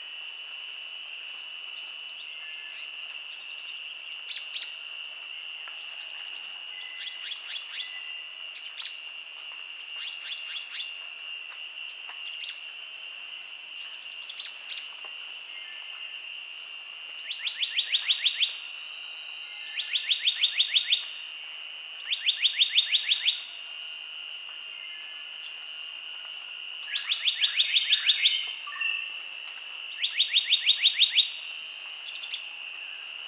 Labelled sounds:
Black-naped Monarch (Hypothymis azurea)
- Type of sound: song